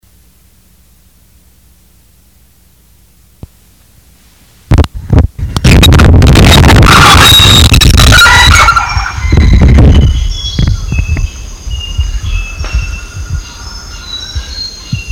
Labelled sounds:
Northern Nightingale-Wren (Microcerculus philomela)
- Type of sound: song
- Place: La Tirimbina Biological Station, La Virgen de Sarapiqui, Heredia, Costa Rica
- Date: 2007-02-27 12:03